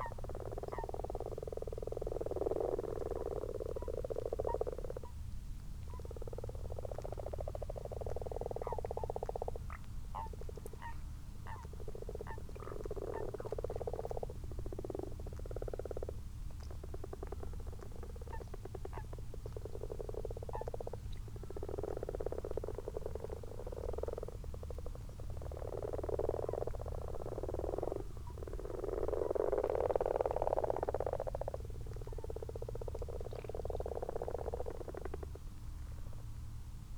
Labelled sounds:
Common Frog (Rana temporaria)
- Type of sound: advertisement call